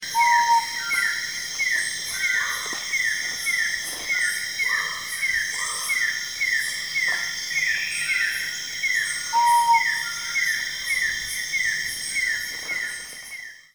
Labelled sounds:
Reddish Scops Owl (Otus rufescens)
- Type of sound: song
- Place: Tasik Kenyir, Terengganu, Malaysia
- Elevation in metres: 190
- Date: 2023-07-17 21:30